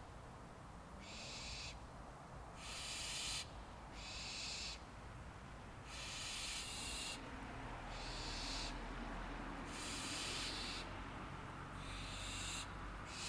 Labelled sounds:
Western Barn Owl (Tyto alba)